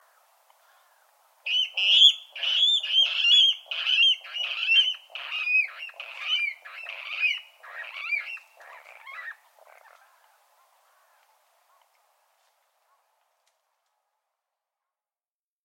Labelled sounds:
Water Rail (Rallus aquaticus)
- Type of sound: song
- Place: Gampelen, Erlach, Bern, Switzerland
- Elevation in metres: 440
- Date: 2016-02-17 17:45
- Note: same birds as XC303736